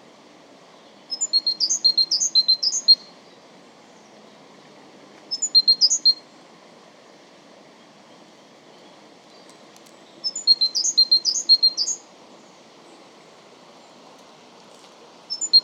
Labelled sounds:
Great Tit (Parus major)
- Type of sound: song